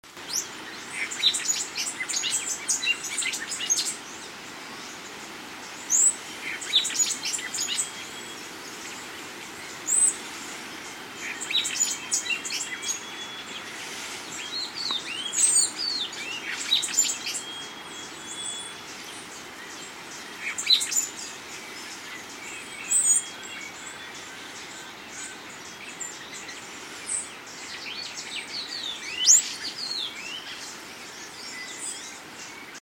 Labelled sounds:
Green-chinned Euphonia (Euphonia chalybea)
- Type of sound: song
- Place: Serra dos Orgaos National Park. Teresopolis, Brazil
- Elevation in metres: 1400
- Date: 2002-09-12 09:15
- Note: Pedra do Sino trail - montane forest - natural song of female-plumaged bird, in low tree, c.10 m from mic - a second bird singing a little further off - two female -plumaged birds were eventually seen but no male-plumaged